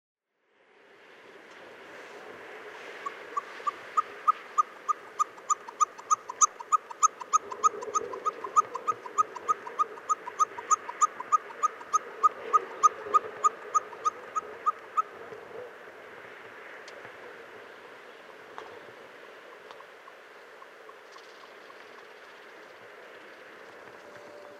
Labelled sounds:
Least Seedsnipe (Thinocorus rumicivorus)